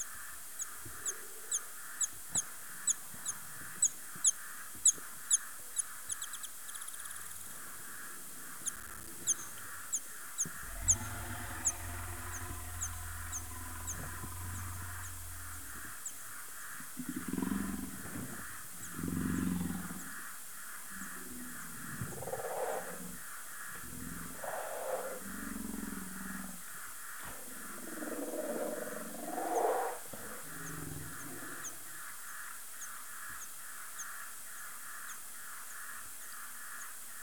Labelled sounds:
Sooty Mustached Bat (Pteronotus quadridens)
- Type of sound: echolocation
- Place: Montego Bay, St. James Parish, Jamaica
- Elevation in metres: 0
- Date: 2013-12-20 20:40